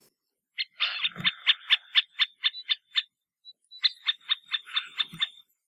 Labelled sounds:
Middle Spotted Woodpecker (Dendrocoptes medius)
- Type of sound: alarm call
- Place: Marsico nuovo, Provincia di Potenza, Basilicata, Italy
- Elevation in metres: 1300
- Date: 2016-02-17 09:30